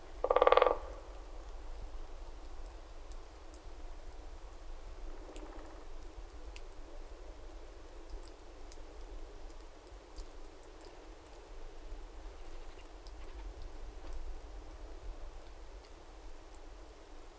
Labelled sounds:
Great Spotted Woodpecker (Dendrocopos major)